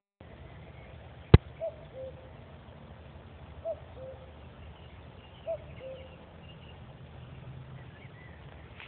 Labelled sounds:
Common Cuckoo (Cuculus canorus)
- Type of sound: song
- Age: adult
- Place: Gundinci, Općina Gundinci, Brodsko-posavska županija, Croatia
- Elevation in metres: 90
- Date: 2021-04-23 18:30